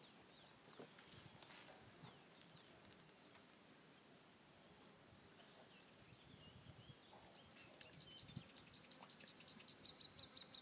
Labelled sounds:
Melodious Warbler (Hippolais polyglotta)
- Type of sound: song